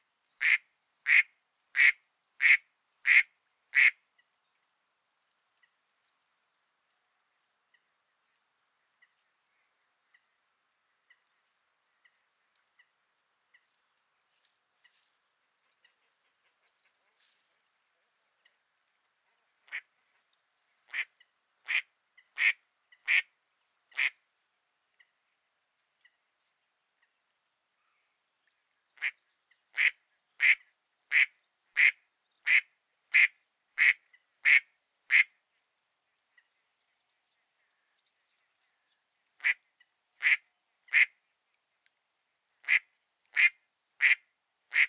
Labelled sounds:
Mallard (Anas platyrhynchos)
- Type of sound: call